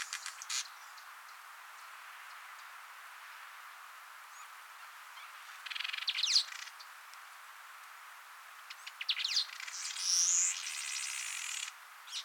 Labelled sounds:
Southern Masked Weaver (Ploceus velatus)